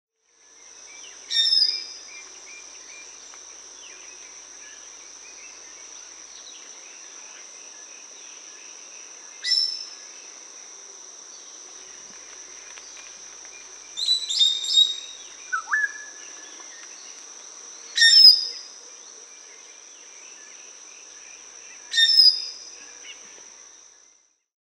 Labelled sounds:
Southern Hill Myna (Gracula indica)
- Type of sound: call
- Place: Kudawa area, Sri Lanka
- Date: 2016-03-31 7:00